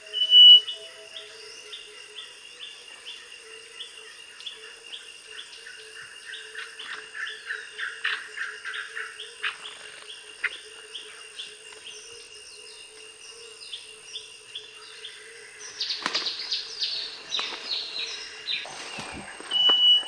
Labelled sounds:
Blackcap Illadopsis (Illadopsis cleaveri)
- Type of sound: song